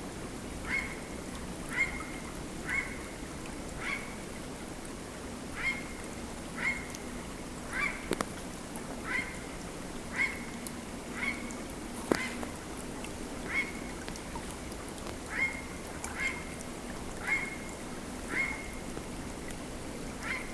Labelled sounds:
Eurasian Jay (Garrulus glandarius)
- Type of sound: song